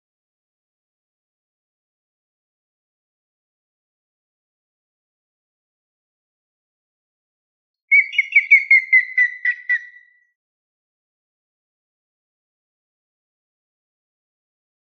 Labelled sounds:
Grey-headed Woodpecker (Picus canus)
- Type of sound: song